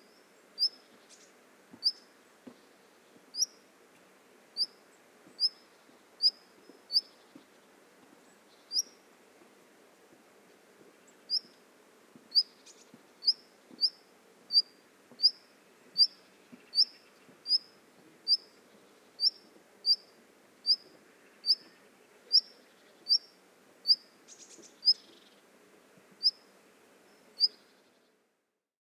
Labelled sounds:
Black Redstart (Phoenicurus ochruros)
- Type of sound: call